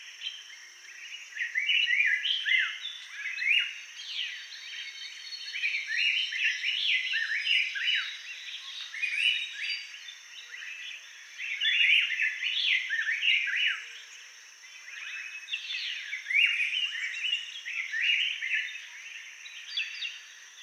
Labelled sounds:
Yellow Grosbeak (Pheucticus chrysopeplus)
- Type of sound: song